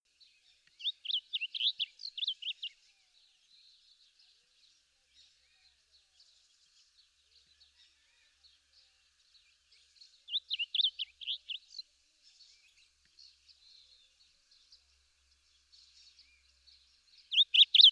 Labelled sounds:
Blue Grosbeak (Passerina caerulea)
- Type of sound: song
- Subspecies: eurhyncha
- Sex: male
- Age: adult
- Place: San agustin Etla, Pequeña colina, Mexico
- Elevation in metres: 1700
- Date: 2020-04-05 08:00
- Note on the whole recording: wildtronics mono amplified TAscam Dr05 Aufilter and Normalized -10db